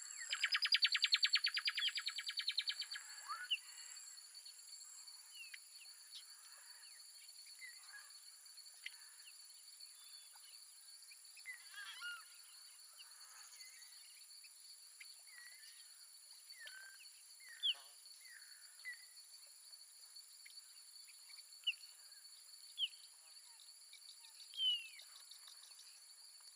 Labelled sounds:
Black-capped Donacobius (Donacobius atricapilla)